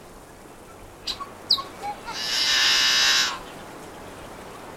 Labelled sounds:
Yellow-headed Blackbird (Xanthocephalus xanthocephalus)
- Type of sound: song
- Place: Mosca, Alamosa County, Colorado, United States
- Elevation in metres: 2300
- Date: 2018-04-16 12:29
- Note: A Yellow-headed Blackbird at the Colorado Reptile Park